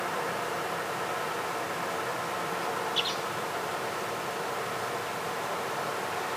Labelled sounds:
Eurasian Skylark (Alauda arvensis)
- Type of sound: nocturnal flight call
- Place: Montpellier, Hérault, Occitanie, France
- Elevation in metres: 40
- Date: 2023-11-15 04:47